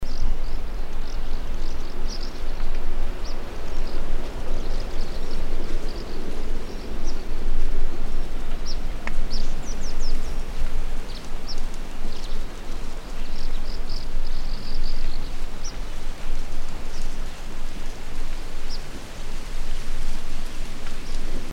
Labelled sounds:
Asian House Martin (Delichon dasypus)
- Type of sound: flight call
- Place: Sessa Orchid Sanctuary, Arunachal Pradesh, India
- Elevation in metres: 700
- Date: 2011-04-23 13:00